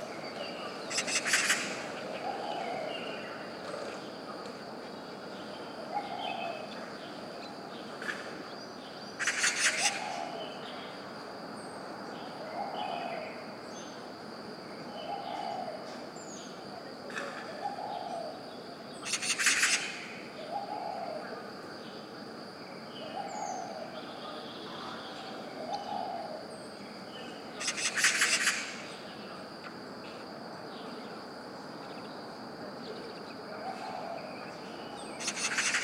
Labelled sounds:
Oriental Magpie (Pica serica)
- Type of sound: call